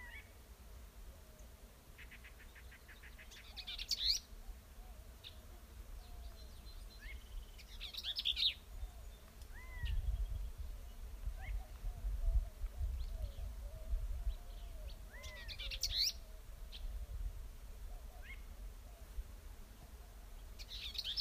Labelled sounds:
Bell's Vireo (Vireo bellii)
- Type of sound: song